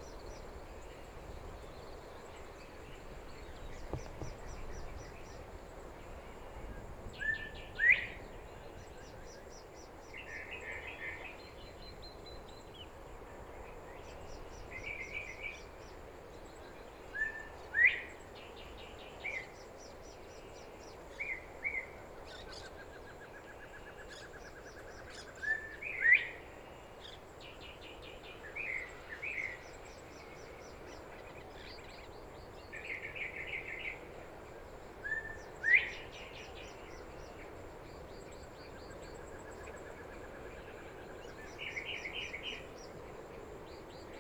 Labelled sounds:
Yucatan Bobwhite (Colinus nigrogularis)
- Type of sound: song